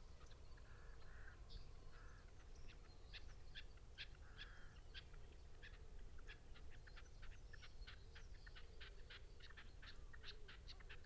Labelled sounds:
Red-legged Partridge (Alectoris rufa)
- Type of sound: call